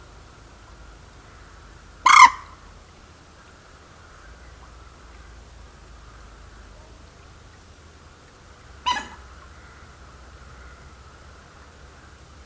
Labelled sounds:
Common Moorhen (Gallinula chloropus)
- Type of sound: call
- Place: Cuskinny Marsh, County Cork, Ireland
- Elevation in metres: 0
- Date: 2021-01-09 07:00